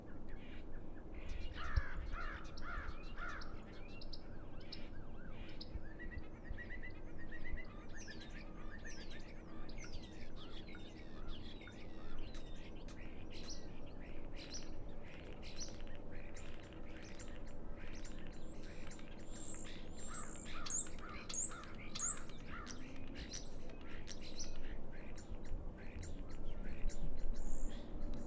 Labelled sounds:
Common Starling (Sturnus vulgaris)
- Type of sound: call, song
- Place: Academy & Varsity Row (near Thunder Bay), Thunder Bay District, Ontario, Canada
- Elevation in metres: 200
- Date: 2019-03-26 11:00
- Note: Birds perched in Mountain Maple on the side of an apartment building, near a road 6 individuals flocked together